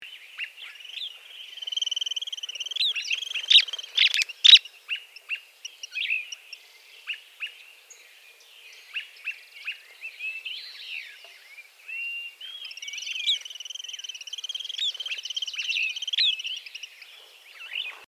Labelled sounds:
Buff-breasted Flycatcher (Empidonax fulvifrons)
- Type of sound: call
- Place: Reef Campground, Carr Canyon, Cochise Co., Arizona, United States
- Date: 2009-05-21 06:20
- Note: highly agressive twittering calls, song, and bill snapping during a intraspecific encounter